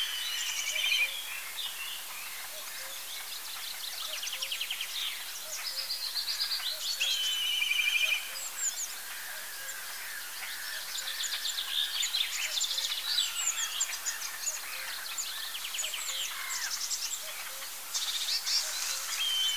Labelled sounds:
Black Kite (Milvus migrans)
- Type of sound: call